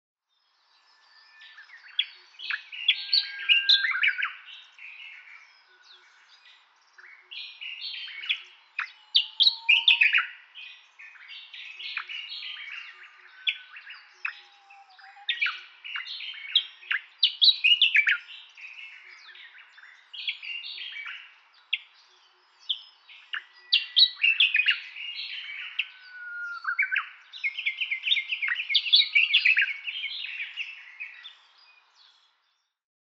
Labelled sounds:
Sakhalin Grasshopper Warbler (Helopsaltes amnicola)